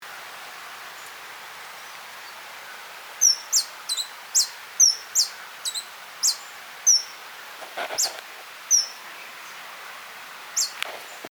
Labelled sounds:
Scale-throated Hermit (Phaethornis eurynome)
- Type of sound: song
- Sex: male
- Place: Teresópolis, Rio de Janeiro, Brazil
- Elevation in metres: 1200
- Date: 2017-10-19 10:30
- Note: About 20ft above in understory of mature Atlantic rain forest. Lekking with other nearby individuals